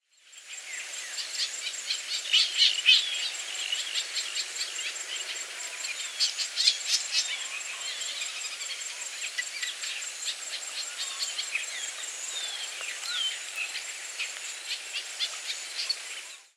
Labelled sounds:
Ashy Woodswallow (Artamus fuscus)
- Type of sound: song
- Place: Thaton, Chiang Mai, Thailand
- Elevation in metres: 440
- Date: 2016-03-05 17:00